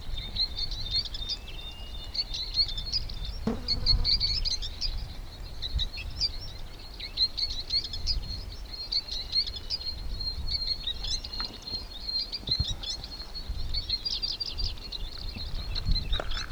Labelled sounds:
Melodious Lark (Mirafra cheniana)